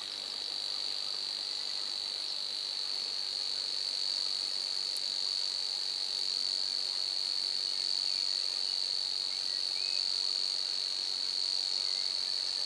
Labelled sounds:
Savi's Warbler (Locustella luscinioides)